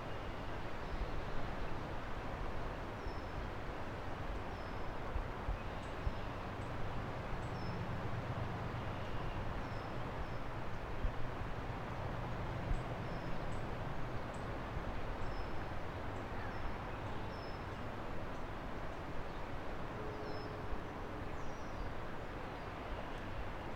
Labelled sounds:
Red-winged Blackbird (Agelaius phoeniceus)